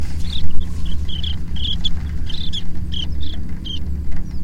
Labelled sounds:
Baird's Sandpiper (Calidris bairdii)
- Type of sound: alarm call, flight call
- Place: Tlachaloya, State of Mexico, Mexico
- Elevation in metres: 2600
- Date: 2013-09-21 08:30